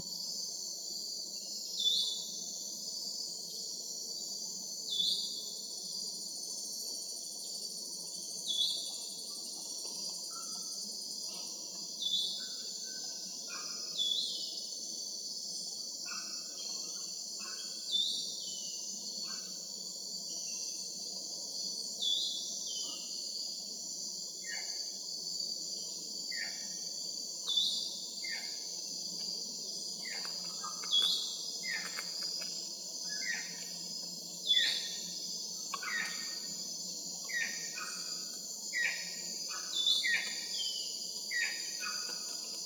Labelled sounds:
Forest Elaenia (Myiopagis gaimardii)
- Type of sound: song
- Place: Manaus, Amazonas, Brazil
- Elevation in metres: 100
- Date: 2013-07-16 09:00